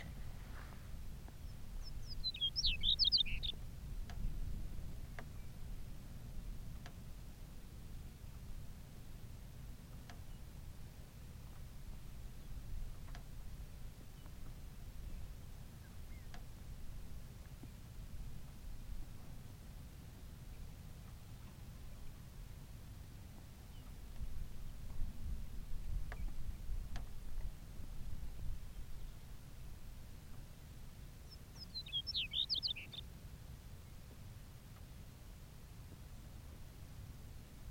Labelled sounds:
Chestnut-collared Longspur (Calcarius ornatus)
- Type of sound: song
- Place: Kevin Rim, Toole County, Montana, United States
- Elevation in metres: 1200
- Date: 2015-04-20 16:21